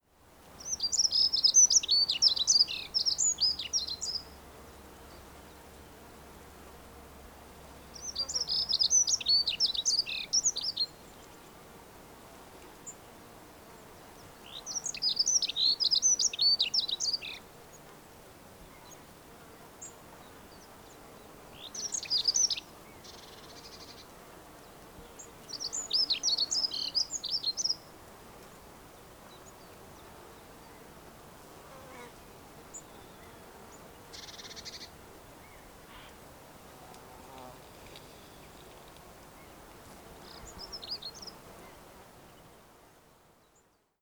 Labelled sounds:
Dunnock (Prunella modularis)
- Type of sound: song
- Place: Roussayrolles, Tarn, Occitanie, France
- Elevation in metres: 360
- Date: 2017-03-26 14:20
- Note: Reacting to playback of song. Same bird as XC383789 & XC383790